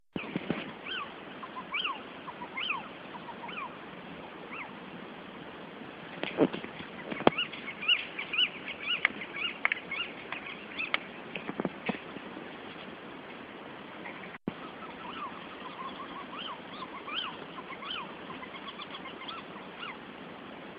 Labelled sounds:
Little Owl (Athene noctua)
- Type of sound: call
- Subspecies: noctua
- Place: lombriasco, Italy
- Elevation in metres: 241